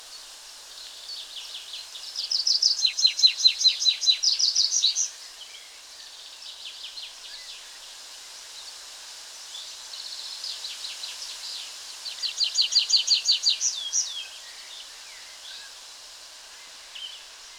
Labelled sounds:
Tree Pipit (Anthus trivialis)
- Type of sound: song
- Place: Notre-Dame-des-Landes, Loire-Atlantique, Pays de la Loire, France
- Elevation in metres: 80
- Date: 2017-06-06 06:06
- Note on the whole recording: Tascam DR05 - Wildtronics parabole - La Riotière - Windy